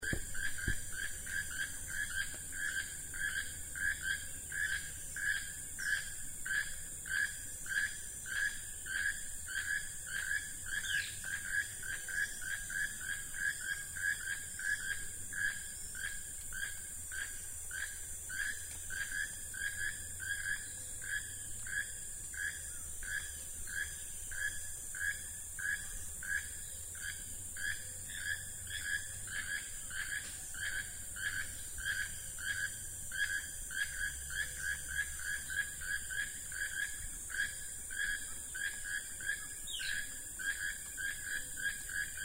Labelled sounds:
Keel-billed Toucan (Ramphastos sulfuratus)
- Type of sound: call
- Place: San Onofre, Sucre, Colombia
- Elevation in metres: 180
- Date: 2016-12-02 06:45